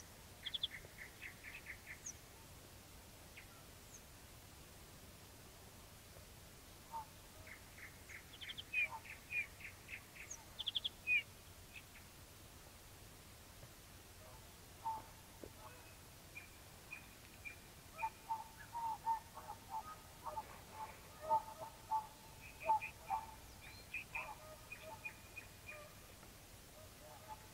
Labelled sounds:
Blyth's Reed Warbler (Acrocephalus dumetorum)